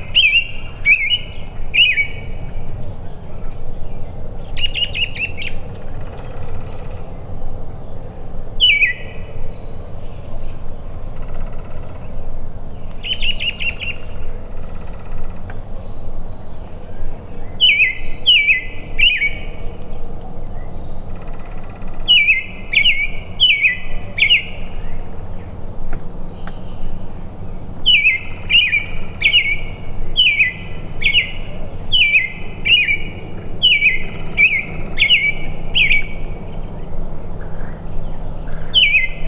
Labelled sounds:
American Robin (Turdus migratorius)
- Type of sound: song